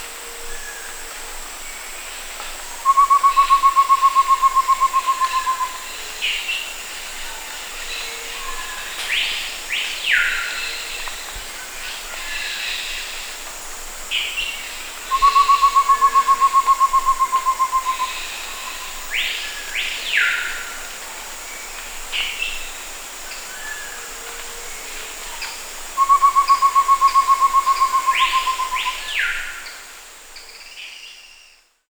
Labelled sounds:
Amazonian Pygmy Owl (Glaucidium hardyi)
- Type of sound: canto